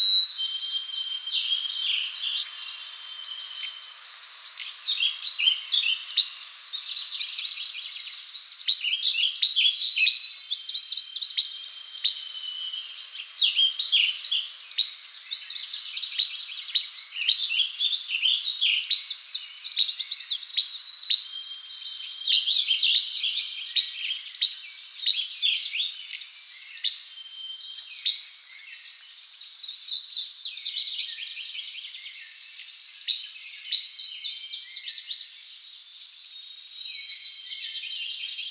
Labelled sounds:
Least Flycatcher (Empidonax minimus)
- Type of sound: song